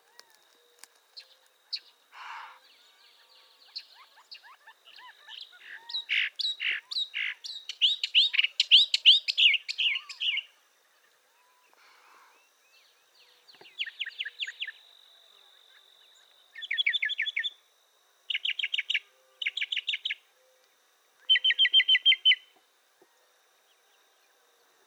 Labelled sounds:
Northern Mockingbird (Mimus polyglottos)
- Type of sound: song